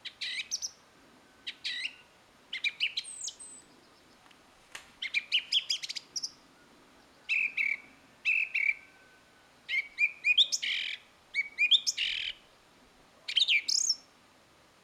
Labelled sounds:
Song Thrush (Turdus philomelos)
- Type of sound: song